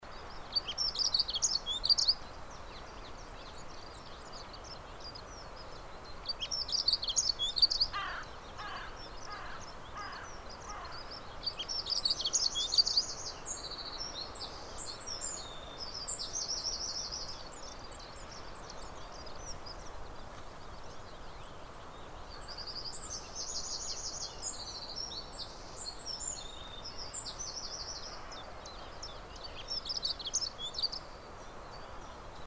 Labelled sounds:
Dunnock (Prunella modularis)
- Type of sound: song
- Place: Meijendel, Zuid-Holland, Netherlands
- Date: 2010-04-16 7:30
- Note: In top of shrub along main cycle track near the Den Haag-side park entrance